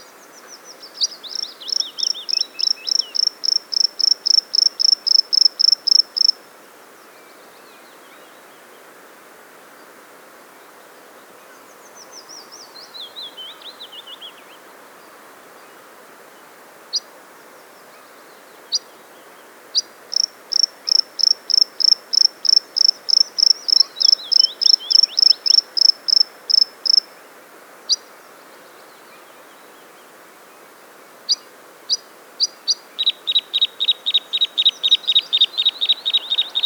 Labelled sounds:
Bluethroat (Luscinia svecica)
- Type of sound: song